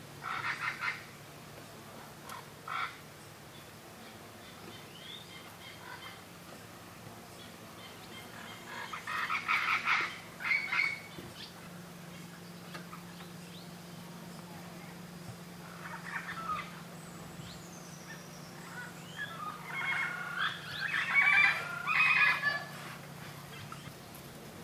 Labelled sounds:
Orange-winged Amazon (Amazona amazonica)
- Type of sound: song
- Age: adult
- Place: Condomínio Mansões do Araguaia - Nova Crixás, Goiás, Brazil
- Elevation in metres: 240
- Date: 2023-10-13 8:02
- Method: in the hand